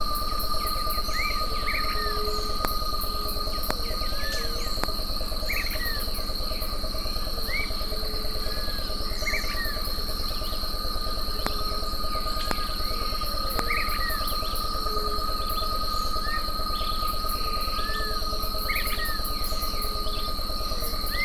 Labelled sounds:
Swainson's Flycatcher (Myiarchus swainsoni)
- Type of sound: dawn song
- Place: General Obligado, Santa Fe, Argentina
- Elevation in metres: 50
- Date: 2022-01-12 06:30